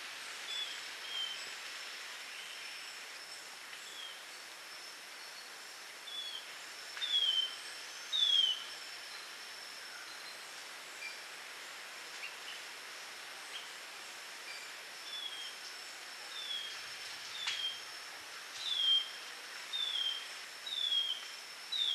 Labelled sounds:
Alagoas Antwren (Myrmotherula snowi)